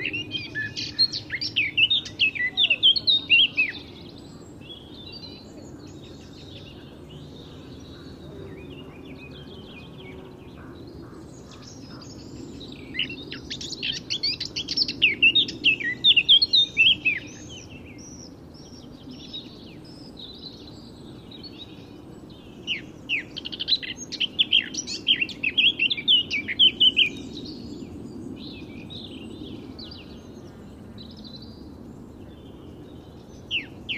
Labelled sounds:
Eurasian Blackcap (Sylvia atricapilla)
- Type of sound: song